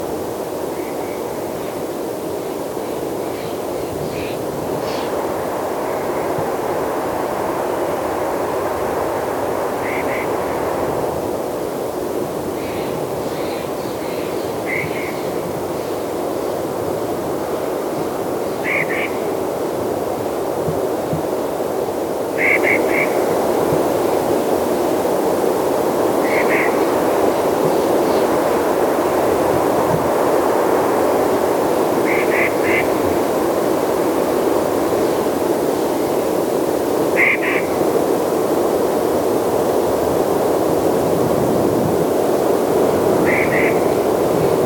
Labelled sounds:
Clark's Nutcracker (Nucifraga columbiana)
- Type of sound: call
- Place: Mt. Pinos, Cuddy Valley Road mile 13.28, Ventura County, California, United States
- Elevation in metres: 2500
- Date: 2018-07-14 17:26
- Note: Recorded in open forest with Jeffrey pine, sugar pine, and white fir. Recorded in moderately windy conditions. Equipment: Sound Devices MixPre 3, Sennheiser ME62, and a Telinga 22 inch parabolic dish. Edits: trimmed and normalized to -3 dB. The limiter was turned on